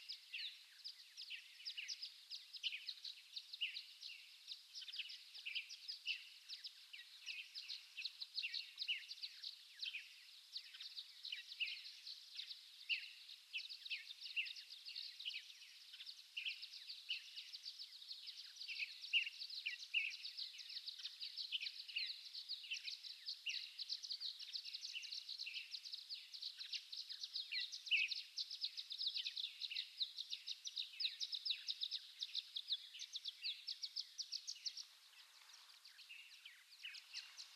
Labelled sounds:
Western Bluebird (Sialia mexicana)
- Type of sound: dawn song